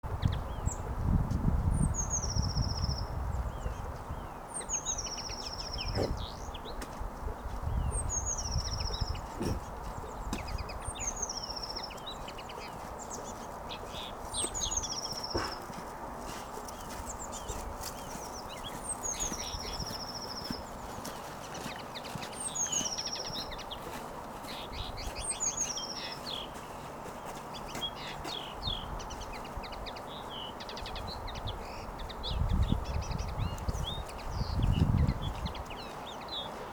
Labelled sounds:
Eurasian Blue Tit (Cyanistes caeruleus)
- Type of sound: song
- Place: Cheboksary, Gorod Cheboksary, Chuvashia, Russian Federation
- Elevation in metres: 110
- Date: 2021-04-04 10:00